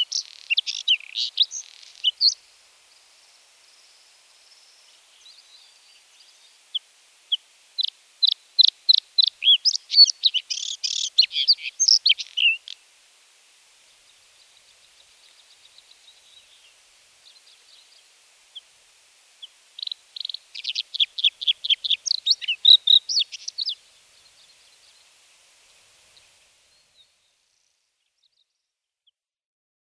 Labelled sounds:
Bluethroat (Luscinia svecica)
- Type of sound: song